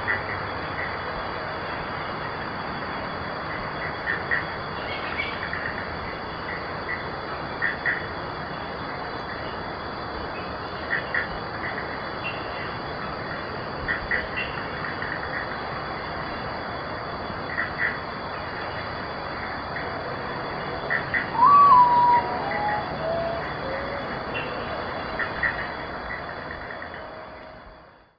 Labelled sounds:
Common Potoo (Nyctibius griseus)
- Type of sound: song